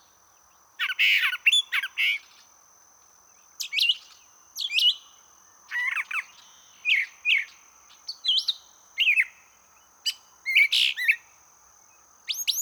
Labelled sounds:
Brown Thrasher (Toxostoma rufum)
- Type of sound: song